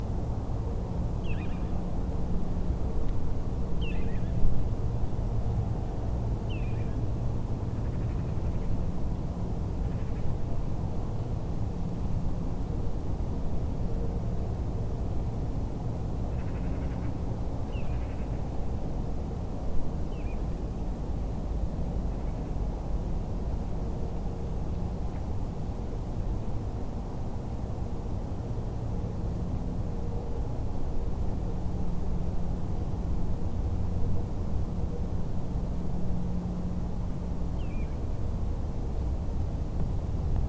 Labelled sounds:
Common Redshank (Tringa totanus)
- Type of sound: nocturnal flight call
- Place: Fléron, Liège, Wallonie, Belgium
- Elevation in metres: 200
- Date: 2022-09-26 03:38